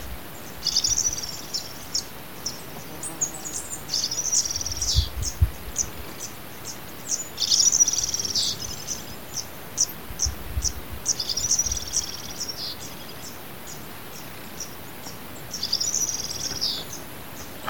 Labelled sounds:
Black-throated Flowerpiercer (Diglossa brunneiventris)
- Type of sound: song
- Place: Dusky-starfrontlet Reserve. Urrao. Antioquia, Colombia
- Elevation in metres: 3500
- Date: 2018-12-29 10:53